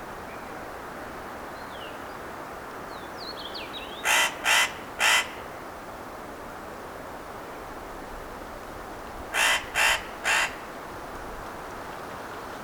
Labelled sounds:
Spotted Nutcracker (Nucifraga caryocatactes)